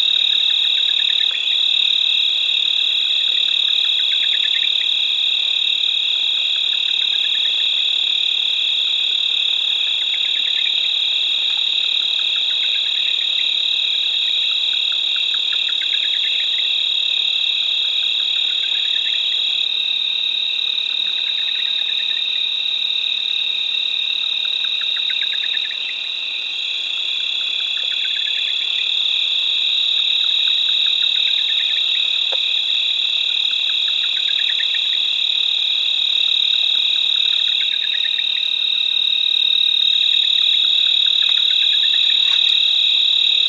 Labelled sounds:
Buff-collared Nightjar (Antrostomus ridgwayi)
- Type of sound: song